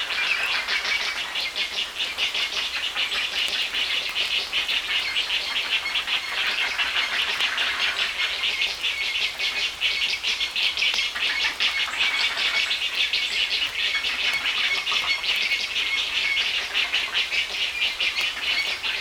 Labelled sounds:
Grey Heron (Ardea cinerea)